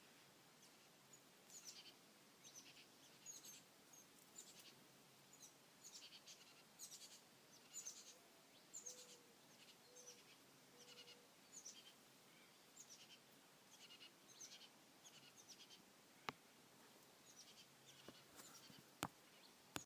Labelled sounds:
Oak Titmouse (Baeolophus inornatus)
- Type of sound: call